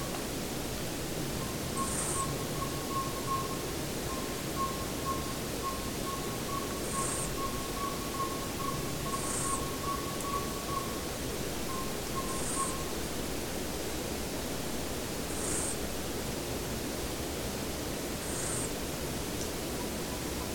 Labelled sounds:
Northern Saw-whet Owl (Aegolius acadicus)